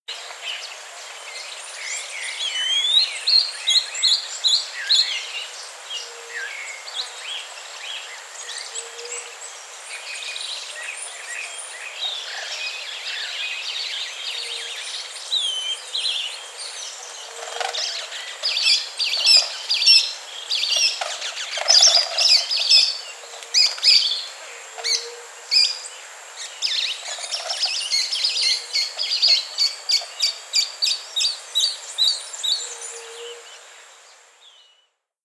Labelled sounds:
Rusty-margined Flycatcher (Myiozetetes cayanensis)
- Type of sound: call, song
- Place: Mana Dulce, Cundinamarca, Colombia
- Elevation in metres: 380
- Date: 2018-07-23 07:30